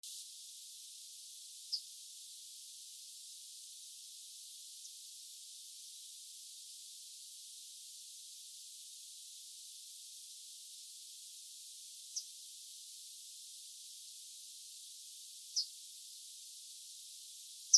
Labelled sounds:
Yellowhammer (Emberiza citrinella)
- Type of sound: call
- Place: Augsburg, Siebenbrunn, wagu.wis, Germany
- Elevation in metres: 500
- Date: 2017-01-30 12:30